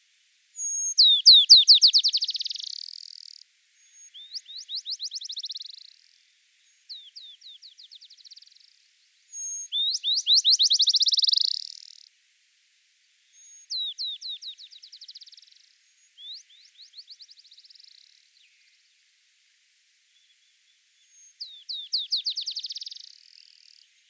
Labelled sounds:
Black-chinned Sparrow (Spizella atrogularis)
- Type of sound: song
- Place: Kitchen Creek Rd, south section, Cleveland National Forest, San Diego County, California, United States
- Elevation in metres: 1300
- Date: 2015-03-20 07:30
- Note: multiple birds